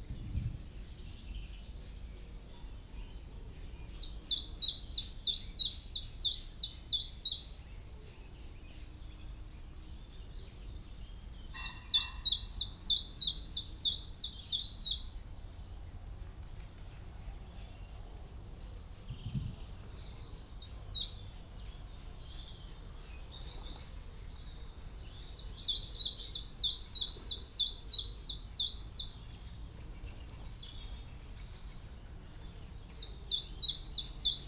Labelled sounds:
Common Chiffchaff (Phylloscopus collybita)
- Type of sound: song